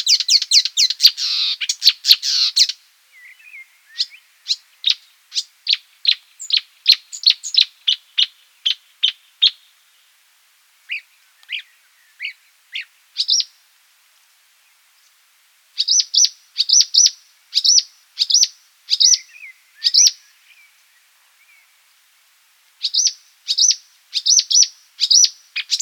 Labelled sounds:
Marsh Warbler (Acrocephalus palustris)
- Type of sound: song